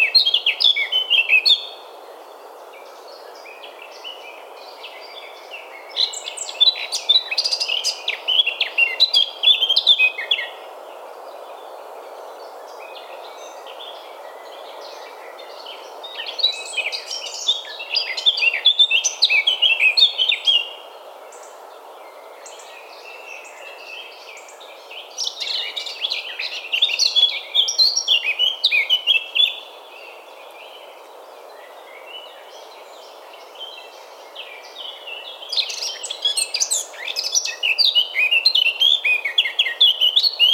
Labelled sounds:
Eurasian Blackcap (Sylvia atricapilla)
- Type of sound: song